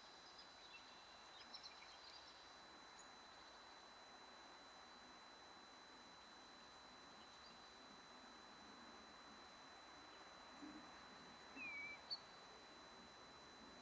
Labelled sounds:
Grey Plover (Pluvialis squatarola)